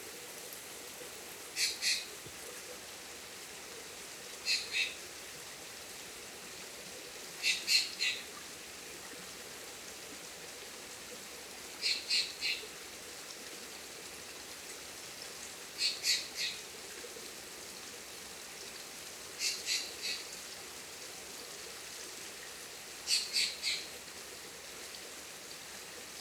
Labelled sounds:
Pale-breasted Thrush (Turdus leucomelas)
- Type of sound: call
- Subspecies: leucomelas
- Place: Rio Bonito de Baixo - Nova Friburgo - RJ, Brazil
- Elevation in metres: 800
- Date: 2022-07-11 16:45